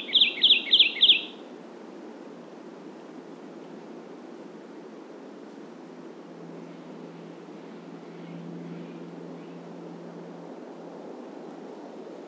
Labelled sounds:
Kentucky Warbler (Geothlypis formosa)
- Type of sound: song